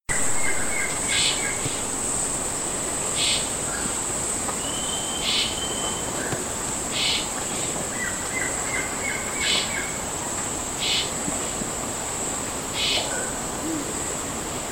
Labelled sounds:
Buff-breasted Paradise Kingfisher (Tanysiptera sylvia)
- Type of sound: call, cicadas, crickets, frogs
- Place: Cassowary House, Kuranda, Queensland, Australia
- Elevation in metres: 340
- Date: 2019-01-09 07:00